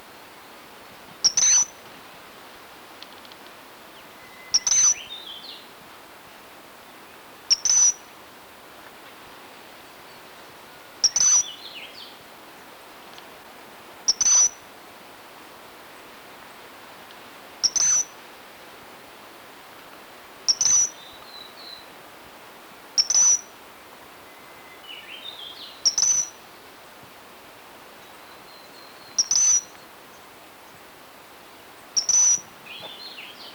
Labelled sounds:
Long-tailed Bush Warbler (Locustella caudata)
- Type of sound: song
- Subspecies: caudata
- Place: Luzon; Mt. Polis, Philippines
- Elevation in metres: 1900
- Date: 1985-03-04 08:30
- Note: One almost on ground, in dense vegetation of weeds and grasses, below the pass